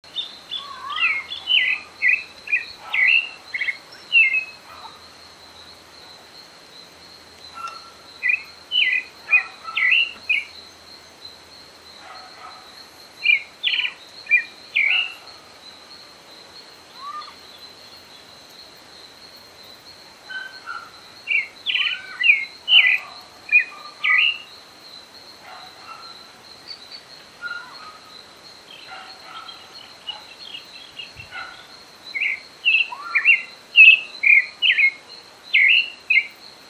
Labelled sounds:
Creamy-bellied Thrush (Turdus amaurochalinus)
- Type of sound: song
- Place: Reserva do Setor Sítio de Recreio Caraíbas-Goiânia, Goiás, Brazil
- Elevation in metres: 750
- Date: 2018-11-07 17:05